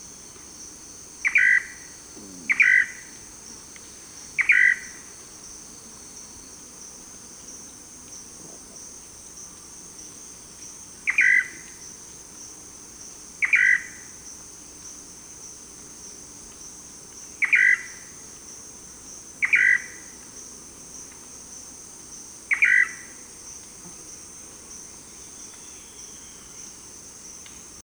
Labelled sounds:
Blue-backed Manakin (Chiroxiphia pareola)
- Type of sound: call